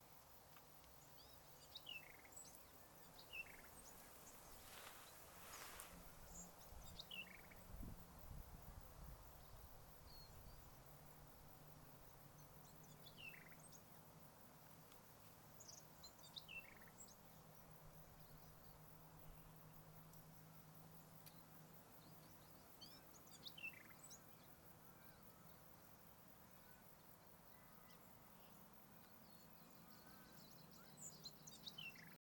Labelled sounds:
Inland Thornbill (Acanthiza apicalis)
- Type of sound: call
- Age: adult
- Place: Len Howard Conservation Park (near Erskine), City of Mandurah, Western Australia, Australia
- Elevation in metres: 0
- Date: 2021-04-10 14:30
- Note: High-pass filter run in Audacity to remove significant background noise such as wind, otherwise recording not modified. One bird calling within two metres of recordist, other birds of the same species calling nearby. Weather sunny, cloud cover minimal